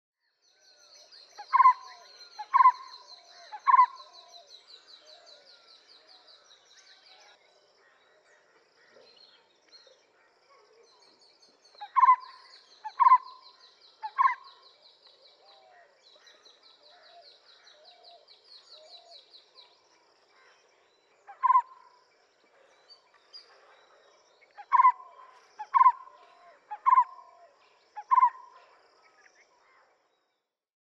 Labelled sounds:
Brown-headed Barbet (Psilopogon zeylanicus)
- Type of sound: song
- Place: Tissamaharama area, Sri Lanka
- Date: 2016-03-28 7:00